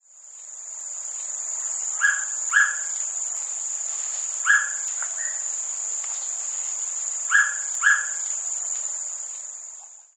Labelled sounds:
Hooded Pitta (Pitta sordida)
- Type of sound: call
- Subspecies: mulleri
- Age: adult
- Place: Pekan, Pahang, Malaysia
- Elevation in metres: 20
- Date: 2023-05-30 12:00